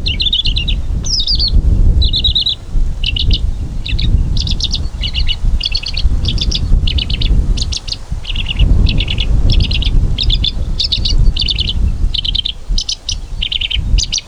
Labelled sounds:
Melodious Lark (Mirafra cheniana)